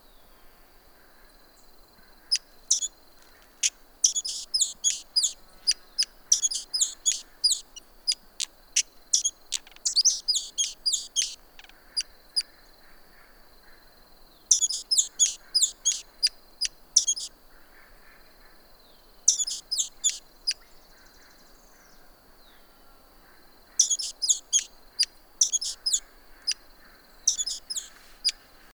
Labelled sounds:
Golden-tailed Sapphire (Chrysuronia oenone)
- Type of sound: song